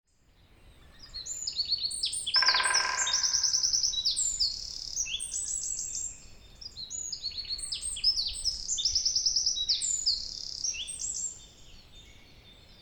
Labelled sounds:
Eurasian Wren (Troglodytes troglodytes)
- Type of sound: song
- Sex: male
- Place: Gmina Iłowo-Osada (near Iłowo-Osada), Działdowo County, Warmian-Masurian Voivodeship, Poland
- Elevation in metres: 140
- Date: 2014-03-23 09:00